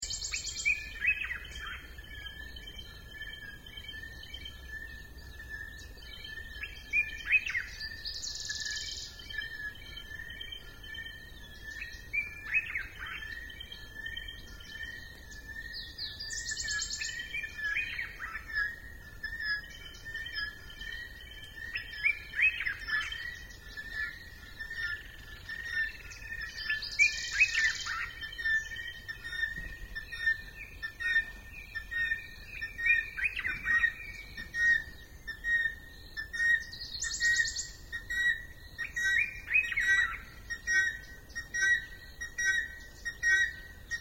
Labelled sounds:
Helmeted Guineafowl (Numida meleagris)
- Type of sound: call
- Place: Hoedspruit, South Africa
- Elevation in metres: 520
- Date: 2008-11-12 07:00